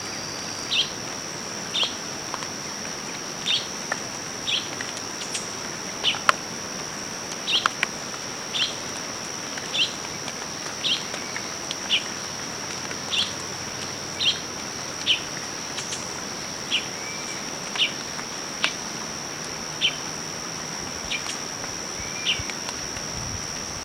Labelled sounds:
Lemon-rumped Tanager (Ramphocelus icteronotus)
- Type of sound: call